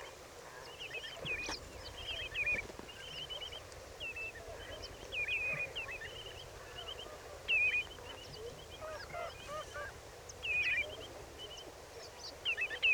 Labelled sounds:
Terek Sandpiper (Xenus cinereus)
- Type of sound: flight call